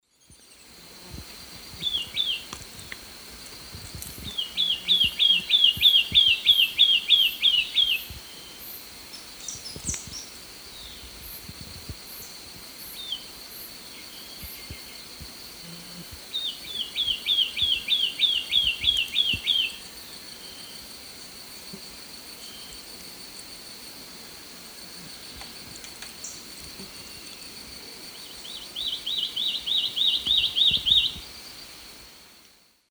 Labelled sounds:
Olivaceous Greenlet (Hylophilus olivaceus)
- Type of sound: song
- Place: Napo: km 35 Narupa-Loreto road, Ecuador
- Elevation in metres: 1000
- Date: 1996-01-21